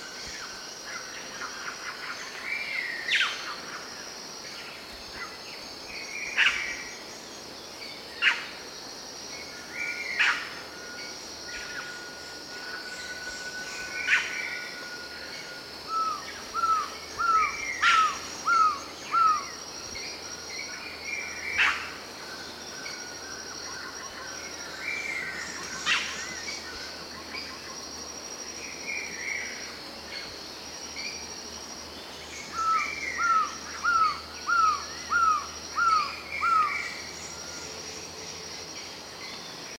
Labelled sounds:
Black-throated Trogon (Trogon rufus)
- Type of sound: call